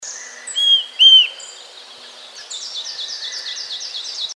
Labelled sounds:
Brown Parrotbill (Cholornis unicolor)
- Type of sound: song
- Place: Wawu Shan (summit), Sichuan, China
- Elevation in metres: 2700
- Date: 2006-05-04 07:30
- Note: Response to playback of XC22839